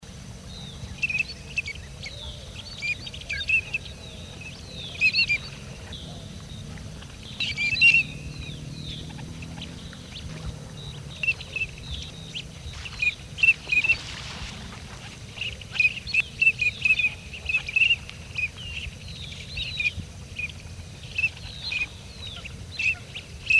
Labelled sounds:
Yellow-billed Teal (Anas flavirostris)
- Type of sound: call
- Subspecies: flavirostris
- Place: Córdoba: Embalse, Argentina
- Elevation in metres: 537
- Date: 2015-02-02 06:30
- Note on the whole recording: Calls from a group of 32 on the water